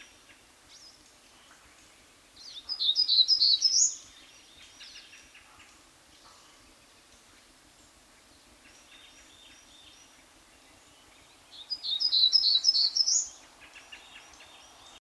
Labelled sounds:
Black-throated Grey Warbler (Setophaga nigrescens)
- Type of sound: song